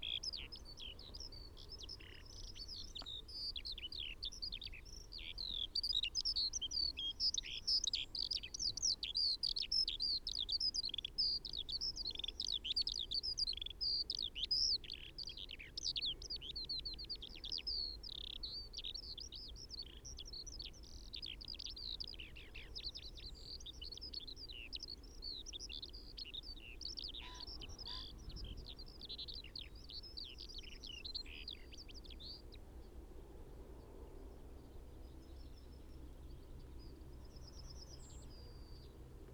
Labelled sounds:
Eurasian Skylark (Alauda arvensis)
- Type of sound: song
- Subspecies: arvensis
- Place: Ryedale District (near West Lutton), North Yorkshire, England, United Kingdom
- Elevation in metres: 90
- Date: 2022-03-16 08:06